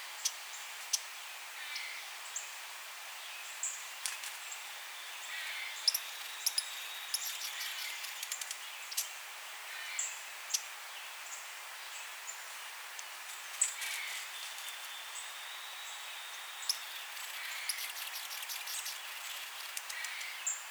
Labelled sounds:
Broad-billed Hummingbird (Cynanthus latirostris)